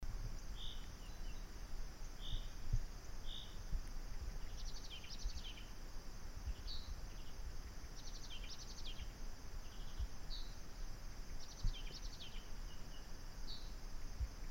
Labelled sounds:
Blyth's Reed Warbler (Acrocephalus dumetorum)
- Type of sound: song
- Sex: male
- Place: Gmina Korsze (near Pomnik), Powiat kętrzyński, Warmińsko-Mazurskie, Poland
- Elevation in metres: 50
- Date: 2021-06-27 01:00
- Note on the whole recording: Same bird as in XC659666